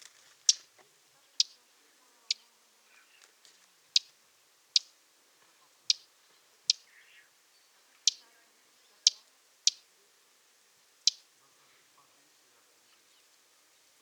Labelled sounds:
Dusky Warbler (Phylloscopus fuscatus)
- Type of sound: call